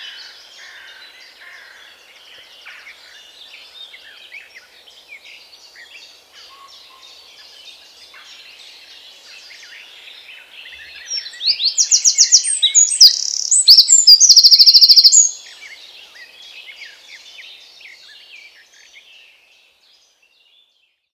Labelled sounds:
Eurasian Wren (Troglodytes troglodytes)
- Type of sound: song